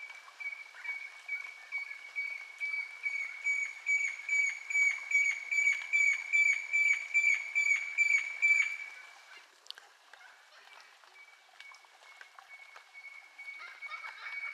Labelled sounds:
Eared Quetzal (Euptilotis neoxenus)
- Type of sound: song